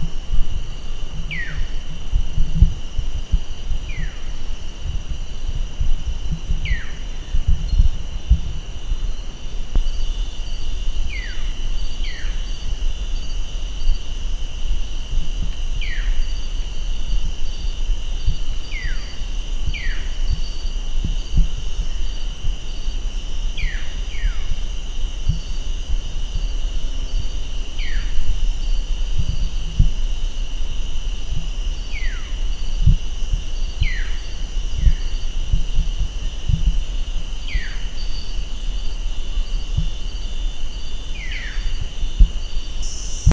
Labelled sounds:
Buff-throated Woodcreeper (Xiphorhynchus guttatus)
- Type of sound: call